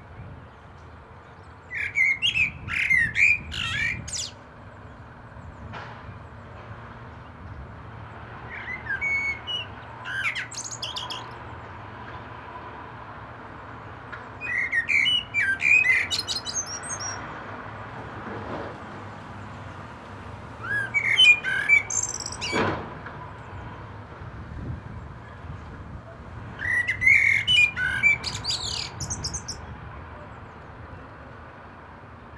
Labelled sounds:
Common Blackbird (Turdus merula)
- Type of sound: song